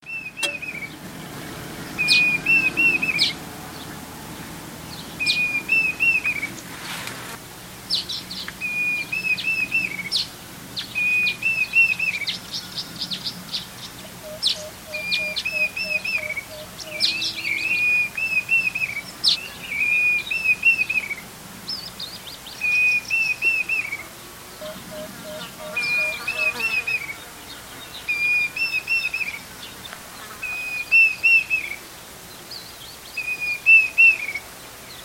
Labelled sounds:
Diederik Cuckoo (Chrysococcyx caprius)
- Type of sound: call
- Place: Graaff-Reinet (near Adendorp), Western District, Eastern Cape, South Africa
- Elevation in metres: 700
- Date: 2017-11-02 07:30